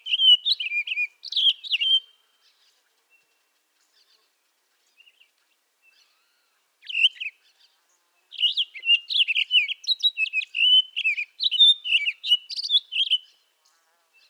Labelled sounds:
Townsend's Solitaire (Myadestes townsendi)